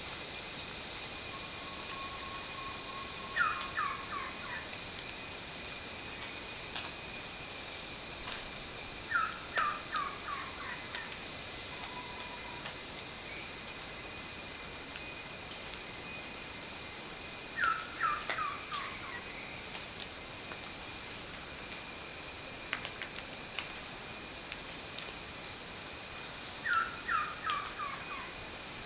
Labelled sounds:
Cinnamon-rumped Trogon (Harpactes orrhophaeus)
- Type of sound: song
- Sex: male
- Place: Ulu Mudah, Kedah (nr Earth Lodge), Malaysia
- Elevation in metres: 120
- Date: 2018-08-23 11:00
- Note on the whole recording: Presumably same bird as XC550021, which I uploaded by mistake!